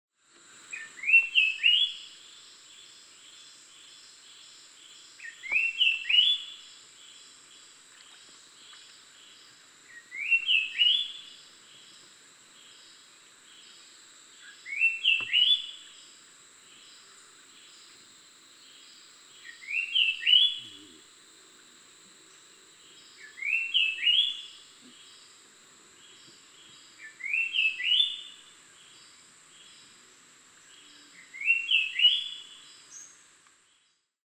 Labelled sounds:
White-chested Babbler (Pellorneum rostratum)